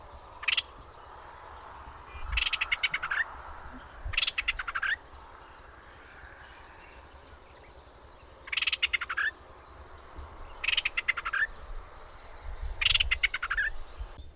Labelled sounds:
Little Greenbul (Eurillas virens)
- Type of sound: song
- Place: Elmina, Komenda, Central, Ghana
- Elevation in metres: 10
- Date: 2001-01-15 09:30
- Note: Possibly filtered. Near Elmina on a hillside, but no exact coordinates